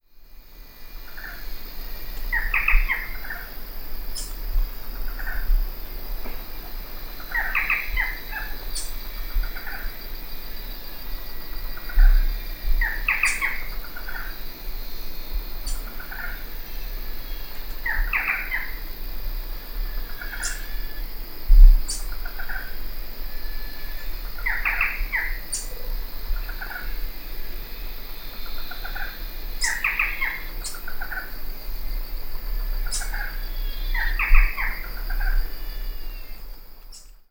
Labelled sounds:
Barred Forest Falcon (Micrastur ruficollis)
- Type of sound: call
- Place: Praia Grande, Praia Grande, Santa Catarina, Brazil
- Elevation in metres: 650
- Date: 2016-03-08 09:18